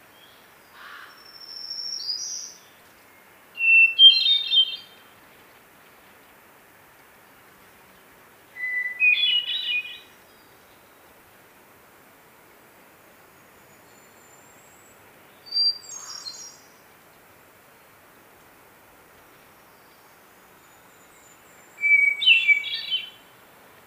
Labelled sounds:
Hermit Thrush (Catharus guttatus)
- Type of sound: song